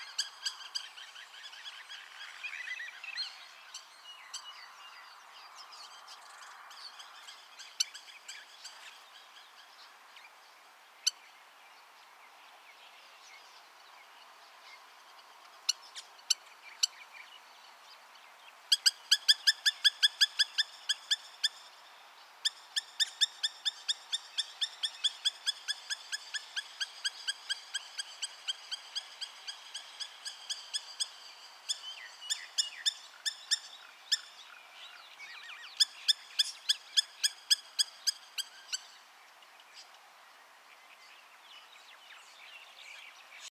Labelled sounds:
Spur-winged Lapwing (Vanellus spinosus)